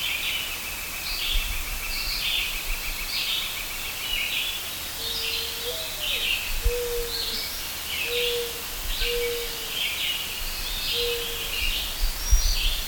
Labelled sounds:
Mourning Dove (Zenaida macroura)
- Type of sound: song